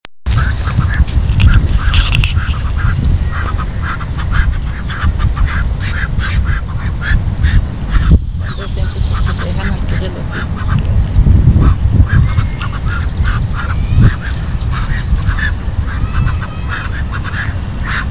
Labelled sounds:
Mallard (Anas platyrhynchos)
- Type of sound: call
- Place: Parque Timiza, Bogota, Colombia
- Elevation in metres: 2550
- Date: 2008-09-22 11:00
- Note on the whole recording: These birds appear to be Muscovy Duck x Mallard hybrids. The call is notably different from (more) 'pure' Mallards at this locality